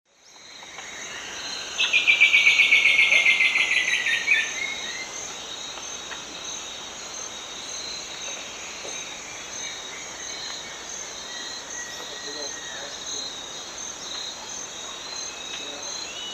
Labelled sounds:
Elegant Woodcreeper (Xiphorhynchus elegans)
- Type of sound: song
- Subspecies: ornatus
- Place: Orellana: 'Tiputini Biodiversity Station', Ecuador
- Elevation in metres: 235